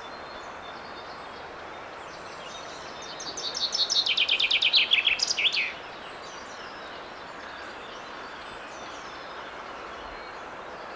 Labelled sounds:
Common Chaffinch (Fringilla coelebs)
- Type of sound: song